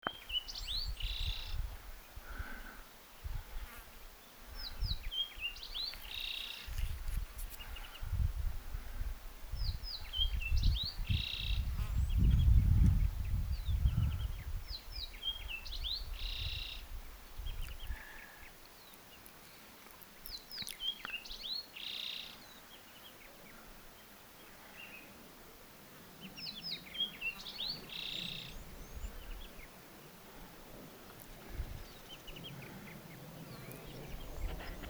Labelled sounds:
Streaky-headed Seedeater (Crithagra gularis)
- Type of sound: call
- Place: Biddulphsberg, Senekal, Free State, South Africa
- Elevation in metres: 1600
- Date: 2019-09-10 11:30